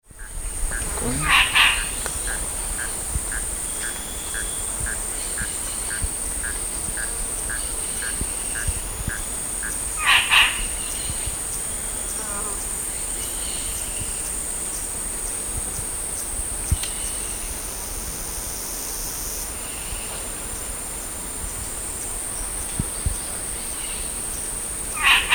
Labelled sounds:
Sulphur-bellied Tyrant-Manakin (Neopelma sulphureiventer)
- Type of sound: song
- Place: Tahuayo Research Centre, Loreto, Peru
- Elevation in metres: 100
- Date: 2011-08-02 15:16
- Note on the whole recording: After playback. 2 m. up in varzea